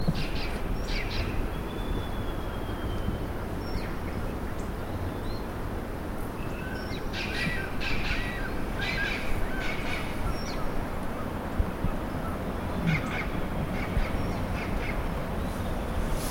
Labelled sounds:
Scaly-naped Amazon (Amazona mercenarius)
- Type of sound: flight call
- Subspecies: mercenarius
- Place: Reserva Tapichalaca, Sendero Jocotoco (vista at ridge), Zamora Chinchipe, Ecuador
- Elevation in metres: 2600
- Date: 2020-02-05 18:38